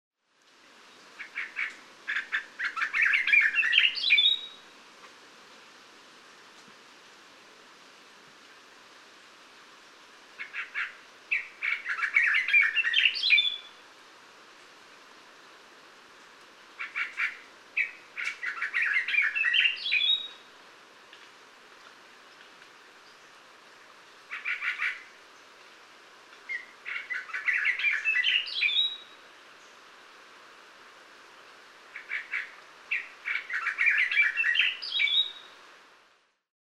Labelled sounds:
Little Greenbul (Eurillas virens)
- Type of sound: song
- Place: Mutinondo Wilderness area, Northern Province, Zambia
- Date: 2016-09-14 08:00